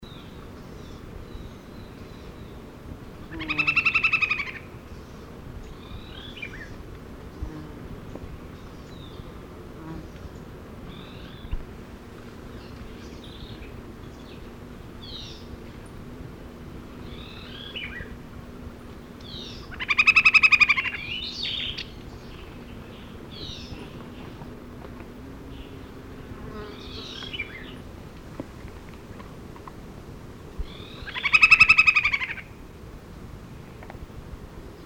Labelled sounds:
Hook-billed Kite (Chondrohierax uncinatus)
- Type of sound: call
- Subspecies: uncinatus
- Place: Guayas: Cerro Blanco, Ecuador
- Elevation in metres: 300
- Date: 1992-07-26 8:30